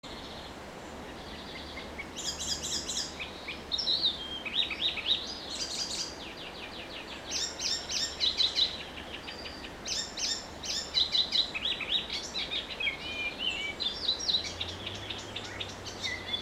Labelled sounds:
Icterine Warbler (Hippolais icterina)
- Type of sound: imitation, song, mimicry/imitation
- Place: Viktoriya, gorod Cheboksary, Chuvashia, Russian Federation
- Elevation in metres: 120
- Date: 2020-06-03 09:00